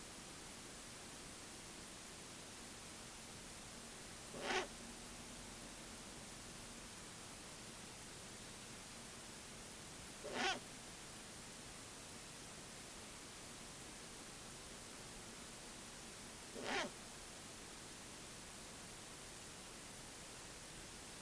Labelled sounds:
Ural Owl (Strix uralensis)